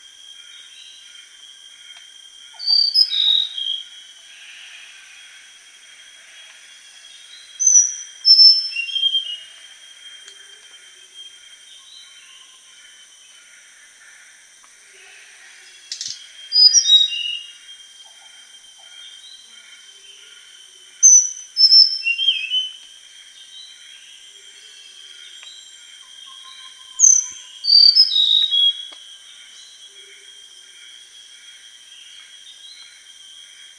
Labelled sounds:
Grey-chested Jungle Flycatcher (Cyornis umbratilis)
- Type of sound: song